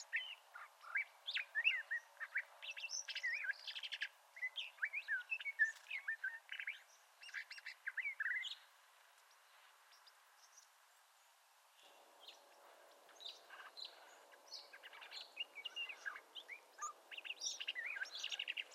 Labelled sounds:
Curve-billed Thrasher (Toxostoma curvirostre)